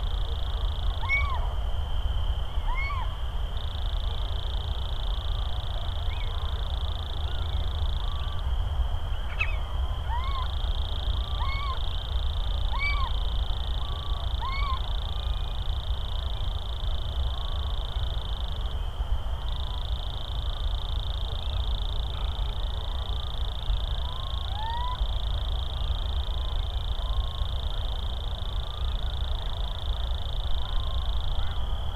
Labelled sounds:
Little Owl (Athene noctua)
- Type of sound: call